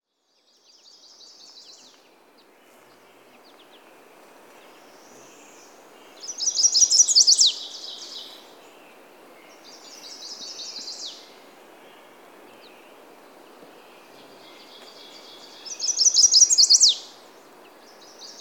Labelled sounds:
Chestnut-sided Warbler (Setophaga pensylvanica)
- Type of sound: song
- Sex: male
- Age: adult
- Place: Afton Road /pf 149972, Canada
- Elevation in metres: 10
- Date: 2021-05-24 08:40